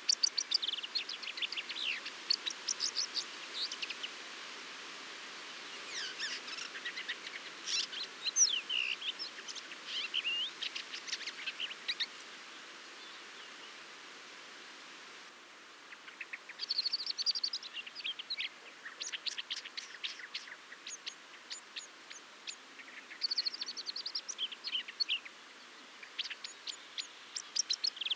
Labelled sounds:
Red-backed Shrike (Lanius collurio)
- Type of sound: song